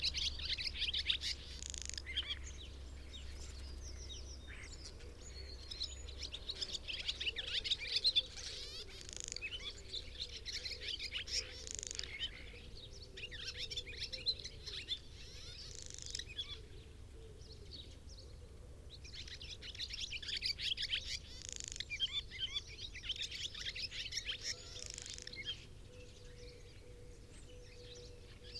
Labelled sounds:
Barn Swallow (Hirundo rustica)
- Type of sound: song
- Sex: male
- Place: Ryedale District (near Helperthorpe), North Yorkshire, England, United Kingdom
- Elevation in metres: 80
- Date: 2014-08-04 06:01